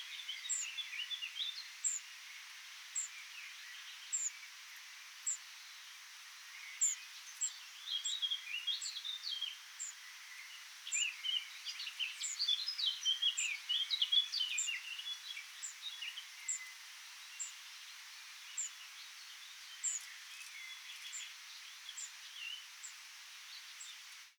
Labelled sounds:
Spotted Flycatcher (Muscicapa striata)
- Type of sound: song